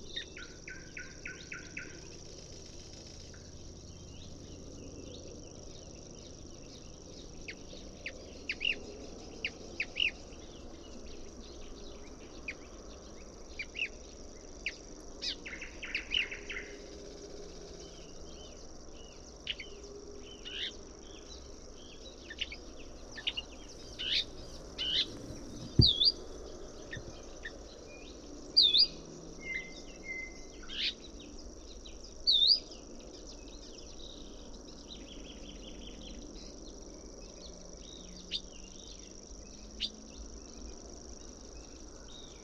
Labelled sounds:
Marsh Warbler (Acrocephalus palustris)